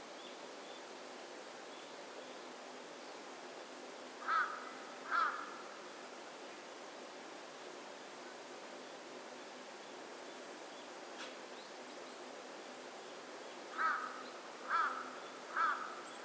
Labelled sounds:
Large-billed Crow (Corvus macrorhynchos)